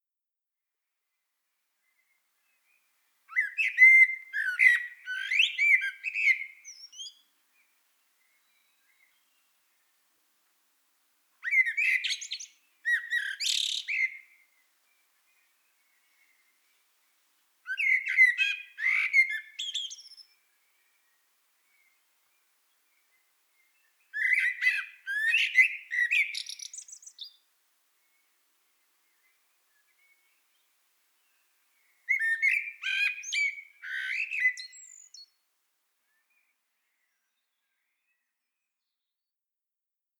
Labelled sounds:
Common Blackbird (Turdus merula)
- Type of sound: dawn song
- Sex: male
- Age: adult
- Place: Essen-Werden, Ruhrgebiet, Nordrhein-Westfalen, Germany
- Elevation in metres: 110
- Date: 2018-03-30 06:09
- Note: 74 - HGA17